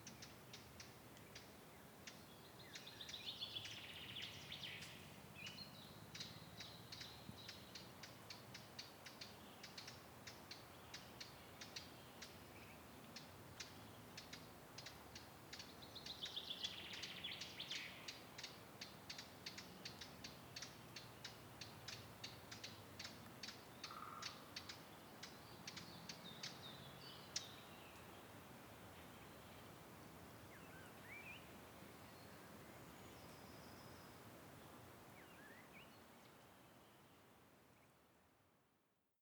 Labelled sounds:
Eurasian Blackcap (Sylvia atricapilla)